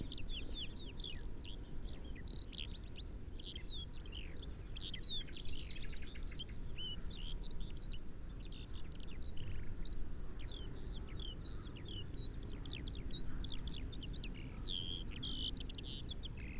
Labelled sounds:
Eurasian Skylark (Alauda arvensis)
- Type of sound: song
- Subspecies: arvensis
- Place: Ryedale District, (near Helperthorpe), North Yorkshire, England, United Kingdom
- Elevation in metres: 90
- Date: 2021-02-20 08:24